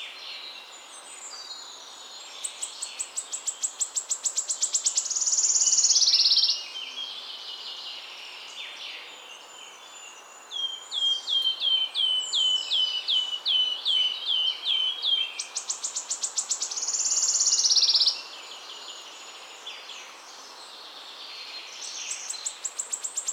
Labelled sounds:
Wood Warbler (Phylloscopus sibilatrix)
- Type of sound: song